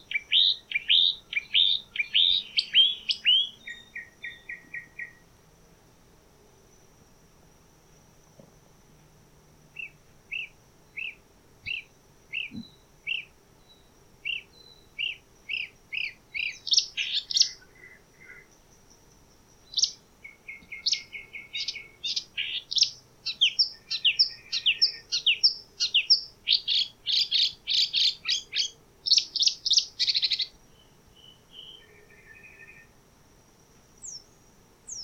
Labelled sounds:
Marsh Warbler (Acrocephalus palustris)
- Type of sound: song